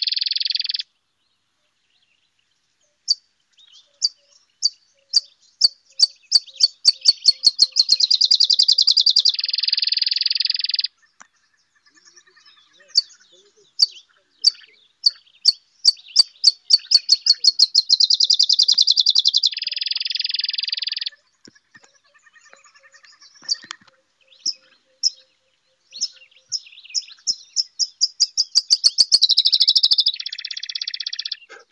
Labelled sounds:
Knysna Warbler (Bradypterus sylvaticus)
- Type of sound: call